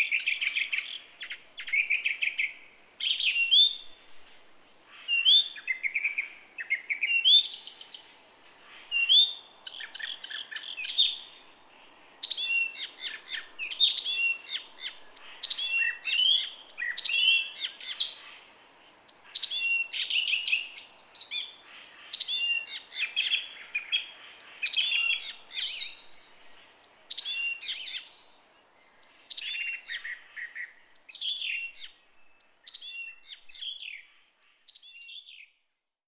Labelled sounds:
Blyth's Reed Warbler (Acrocephalus dumetorum)